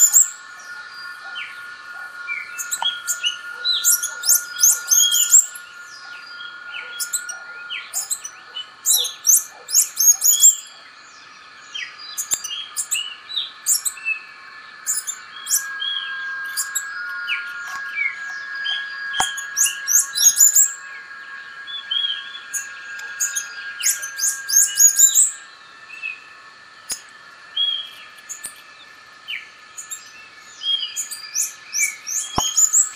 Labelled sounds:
Crowned Slaty Flycatcher (Griseotyrannus aurantioatrocristatus)
- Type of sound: song